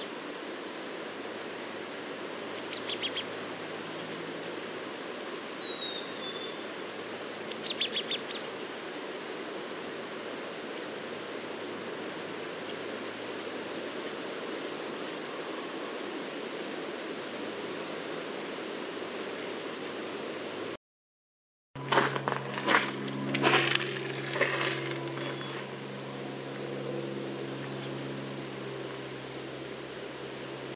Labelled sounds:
Golden-crowned Sparrow (Zonotrichia atricapilla)
- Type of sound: song